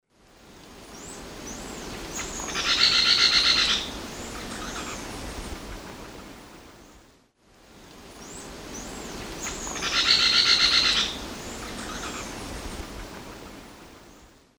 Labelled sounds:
Smoky-brown Woodpecker (Leuconotopicus fumigatus)
- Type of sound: call
- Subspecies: obscuratus
- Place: Loja: Bosque de Hanne, 2 km WSW Utuana, Ecuador
- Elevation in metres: 2500